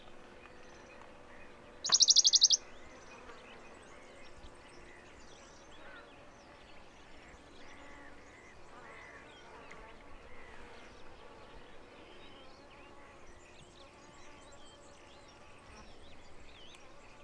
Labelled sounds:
Western Bonelli's Warbler (Phylloscopus bonelli)
- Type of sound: song
- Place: Comarca de Antequera (near Fuente de Piedra), Málaga, Andalucía, Spain
- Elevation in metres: 420
- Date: 2015-04-23 11:00